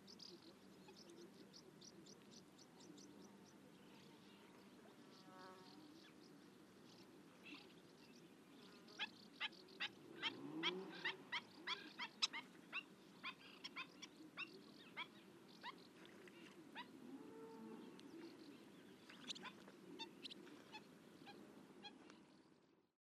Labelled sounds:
Black-winged Stilt (Himantopus himantopus)
- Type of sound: call